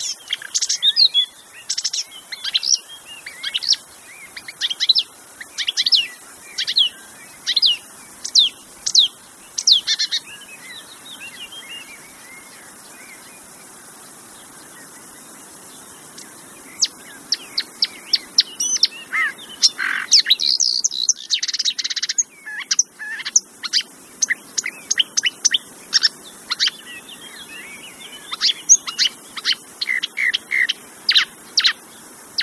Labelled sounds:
Marsh Warbler (Acrocephalus palustris)
- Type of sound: song